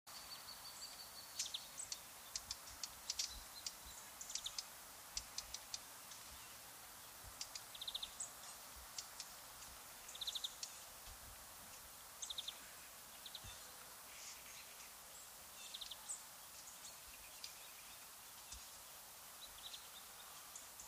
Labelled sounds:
Black Redstart (Phoenicurus ochruros)
- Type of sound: call
- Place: parque del alamillo, sevilla, andalucía, Spain
- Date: 2015-11-22